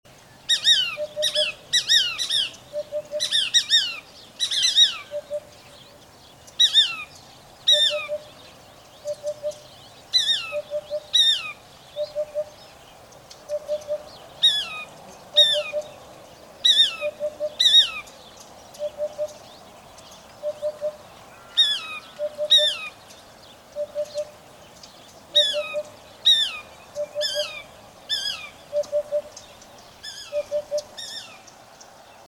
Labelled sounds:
Shikra (Accipiter badius)
- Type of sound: call
- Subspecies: cenchroides
- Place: Kolshengel, Kazakhstan
- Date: 2009-05-18 9:00